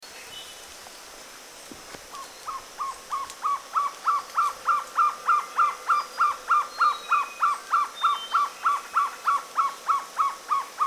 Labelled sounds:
Gartered Trogon (Trogon caligatus)
- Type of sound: song
- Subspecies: sallaei
- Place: Reserva de la Biosfera Selva el Ocote, Chiapas, Mexico
- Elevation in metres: 950
- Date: 2015-03-22 09:21
- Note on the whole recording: This is probably the same bird as XC261408 and XC261407